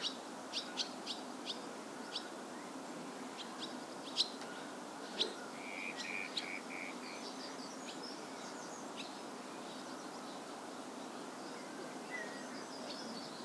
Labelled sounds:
Barn Swallow (Hirundo rustica)